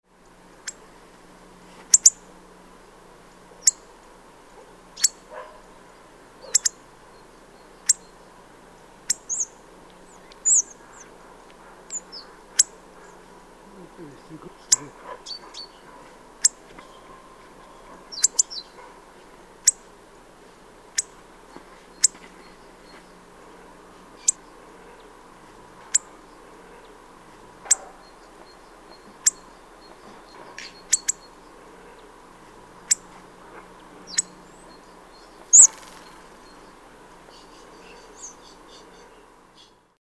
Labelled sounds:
Hawfinch (Coccothraustes coccothraustes)
- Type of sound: call
- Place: EC Siekierki Vistula River Warsaw, Poland
- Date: 2010-02-04 14:00
- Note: call but can be undirected subsong